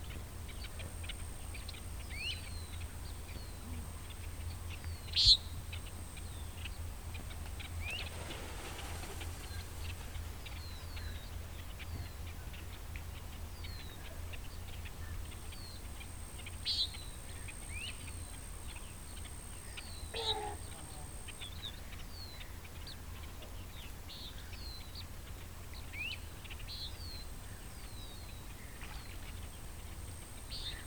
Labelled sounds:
Common Nighthawk (Chordeiles minor)